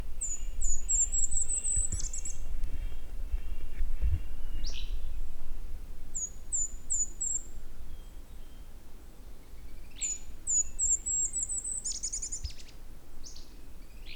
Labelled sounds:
Golden-crowned Kinglet (Regulus satrapa)
- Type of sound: song
- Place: Yuba Pass, California, United States
- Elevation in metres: 2050
- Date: 2010-06-16 10:15